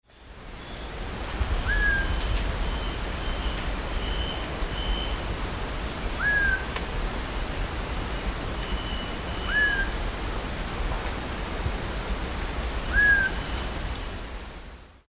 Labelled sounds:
White-breasted Wood Wren (Henicorhina leucosticta)
- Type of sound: call
- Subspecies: inornata
- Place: Esmeraldas: Playa de Oro, village and vicinity, Río Santiago, Ecuador
- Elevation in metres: 150
- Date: 1997-02-26